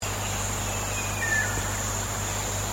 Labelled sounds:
Harpy Eagle (Harpia harpyja)
- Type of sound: song
- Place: Rio Cocos, Madidi National Park, depto. La Paz, Bolivia
- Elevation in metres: 950